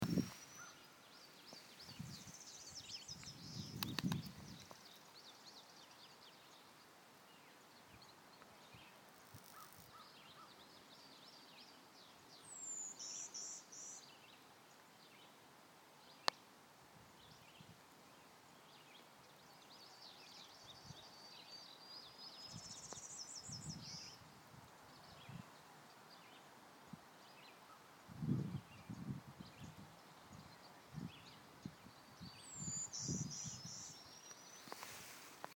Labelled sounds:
Golden-winged Warbler (Vermivora chrysoptera)
- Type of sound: song, alternate song
- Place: Putnam (near Putnam Station), Washington County, New York, United States
- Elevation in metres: 90
- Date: 2015-05-24 09:30